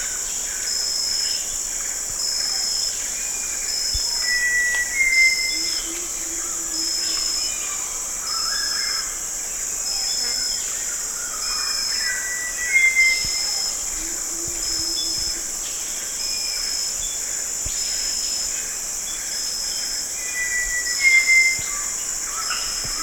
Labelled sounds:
Bornean Wren-Babbler (Ptilocichla leucogrammica)
- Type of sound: song